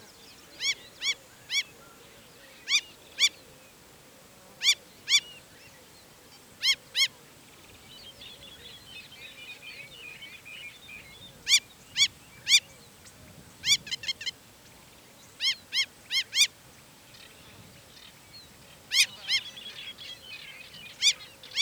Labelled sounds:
African Wattled Lapwing (Vanellus senegallus)
- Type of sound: flight call, song
- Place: Lambwe West (near Homa Bay), Lambwe, Homa Bay County, Kenya
- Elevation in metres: 1200
- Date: 2023-06-03 07:00